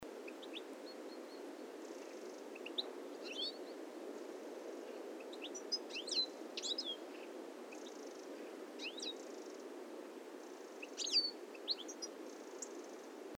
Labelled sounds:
European Goldfinch (Carduelis carduelis)
- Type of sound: call
- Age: adult, uncertain
- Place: Gebrande Kamp, Milsbeek, Netherlands
- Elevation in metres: 10
- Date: 2020-11-21 10:00